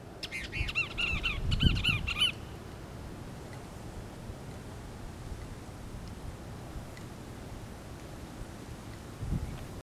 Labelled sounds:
Cassin's Kingbird (Tyrannus vociferans)
- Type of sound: song
- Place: Cerro de Hula, Honduras
- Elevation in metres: 1700
- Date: 2012-10-23 12:00